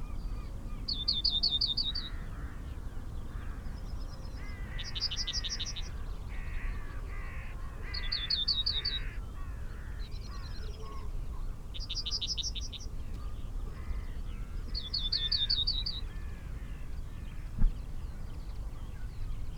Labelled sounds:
Yellowhammer (Emberiza citrinella)